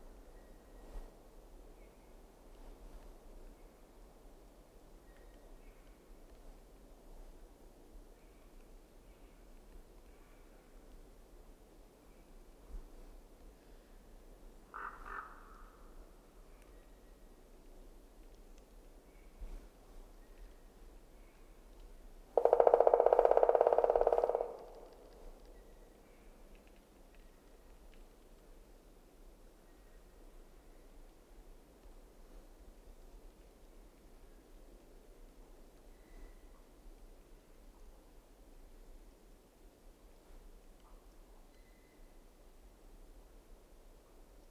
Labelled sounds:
Black Woodpecker (Dryocopus martius)
- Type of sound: drumming